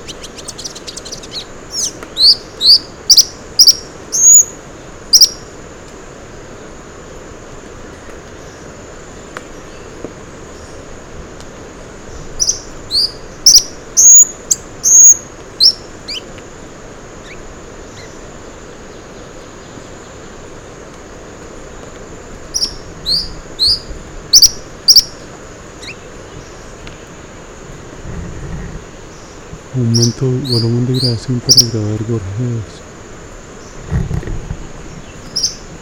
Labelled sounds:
Scaly-breasted Hummingbird (Phaeochroa cuvierii)
- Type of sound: song